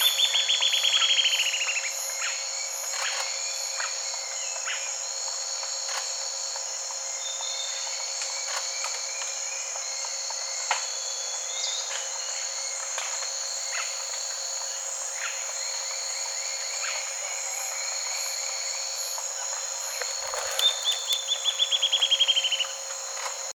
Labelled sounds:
Inambari Woodcreeper (Lepidocolaptes fatimalimae)
- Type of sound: song